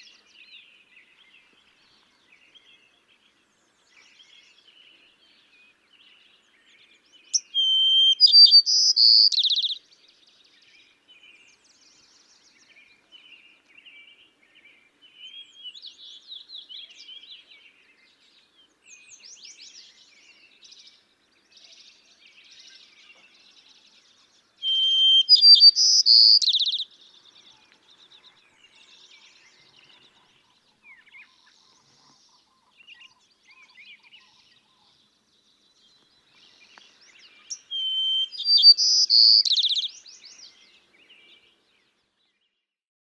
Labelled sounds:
White-crowned Sparrow (Zonotrichia leucophrys)
- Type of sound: song